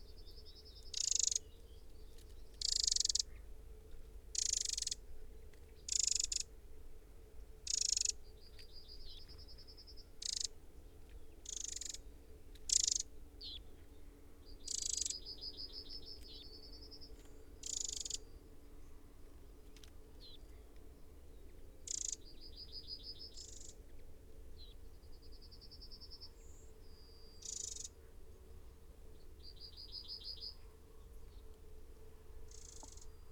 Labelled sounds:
Eurasian Wren (Troglodytes troglodytes)
- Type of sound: call